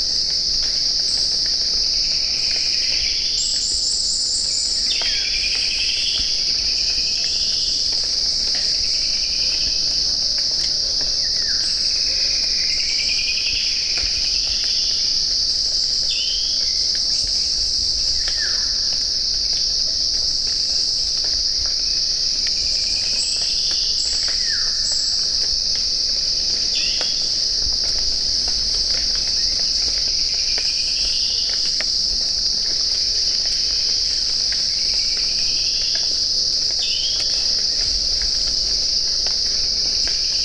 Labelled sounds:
Visayan Broadbill (Sarcophanops samarensis)
- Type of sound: call
- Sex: female
- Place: Brahminy Trail, Rajah Sikatuna, Bilar, Bohol, Central Visayas, Philippines
- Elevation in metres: 380
- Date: 2016-02-07 07:00
- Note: Found inside the forest along the Brahminy trail in a flat area with higher trees, the trail runs in the bottom of a small valley in the area. The female Broadbill was seen at 10 meters distance at eye level when it came in after playback with XC71574. The area was shadowed and moisty when the recording was made